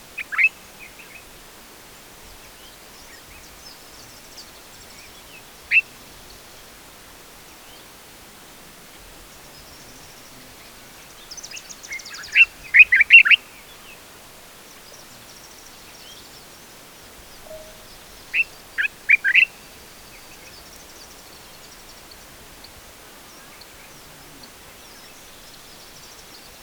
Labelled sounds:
Dark-capped Bulbul (Pycnonotus tricolor)
- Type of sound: song